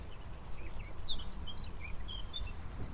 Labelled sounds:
Eurasian Blackcap (Sylvia atricapilla)
- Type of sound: song
- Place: Baix Camp (near Cambrils), Tarragona, Catalunya, Spain
- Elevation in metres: 0
- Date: 2020-11-15 09:30